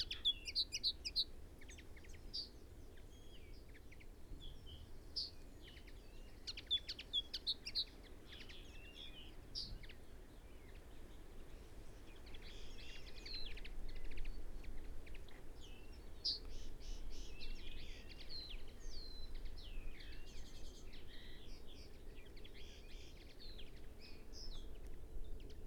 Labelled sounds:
Common Linnet (Linaria cannabina)
- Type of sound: song